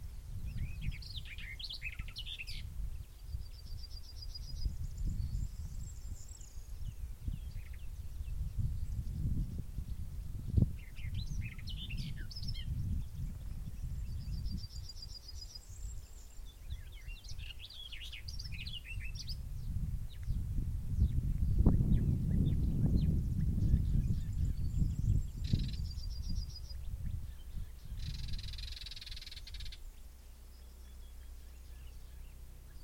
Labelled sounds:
Barred Warbler (Curruca nisoria)
- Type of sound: call, song
- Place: Ostvorpommern (near Neuenkirchen), Mecklenburg-Vorpommern, Germany
- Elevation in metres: 0
- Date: 2015-05-24 18:00